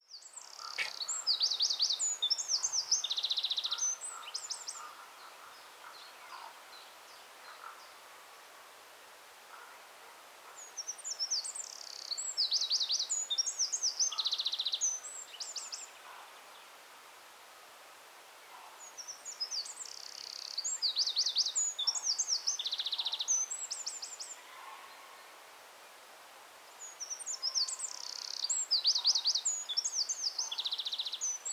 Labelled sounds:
Eurasian Wren (Troglodytes troglodytes)
- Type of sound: song
- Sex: male
- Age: adult
- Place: Crete, Crete, Decentralized Administration of Crete, Greece
- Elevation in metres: 550
- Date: 2020-02-29 10:35